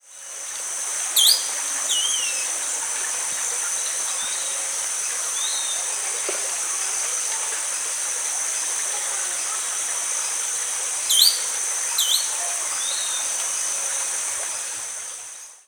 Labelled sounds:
Pink-throated Becard (Pachyramphus minor)
- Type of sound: call
- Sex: female
- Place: Roura, Beauséjour, French Guiana
- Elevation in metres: 110
- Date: 2019-12-20 07:30